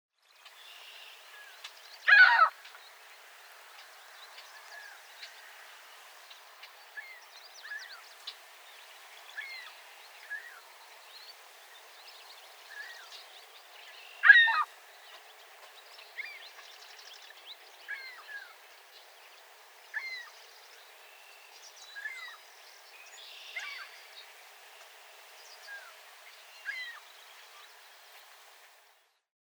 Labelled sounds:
Ring-billed Gull (Larus delawarensis)
- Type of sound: flight call
- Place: Dead Creek Wildlife Management Area, Addison, Vermont, United States
- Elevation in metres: 30
- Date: 2012-05-30 14:58
- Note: flying around some grasslands near the wetlands